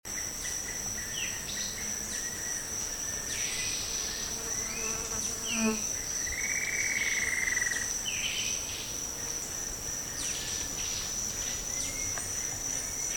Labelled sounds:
Spot-backed Antwren (Herpsilochmus dorsimaculatus)
- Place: PNN Chiribiquete, cunaré- Amú, Colombia
- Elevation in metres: 350
- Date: 2001-01-02